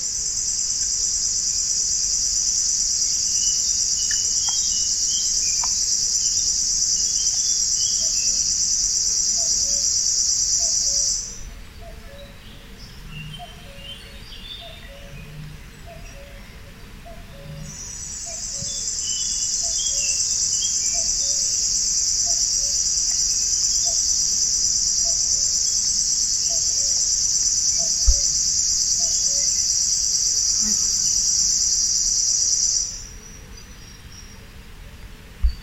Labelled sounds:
River Warbler (Locustella fluviatilis)
- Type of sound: song